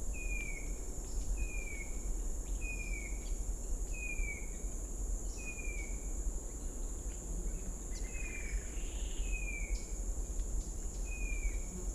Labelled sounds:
Slaty-capped Shrike-Vireo (Vireolanius leucotis)
- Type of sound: song